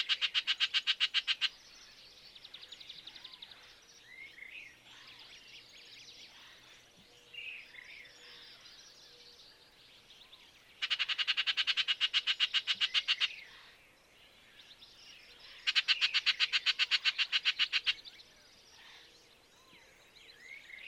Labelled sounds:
Bullock's Oriole (Icterus bullockii)